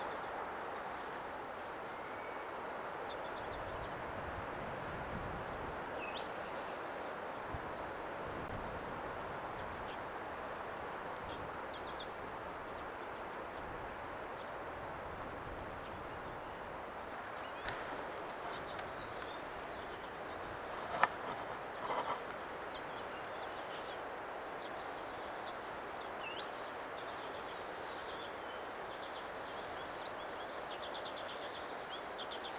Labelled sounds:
Brambling (Fringilla montifringilla)
- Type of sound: alarm call, call
- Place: Vestre Jakobselv, Vadsø, Troms og Finnmark, Norway
- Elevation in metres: 30
- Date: 2022-05-18 09:00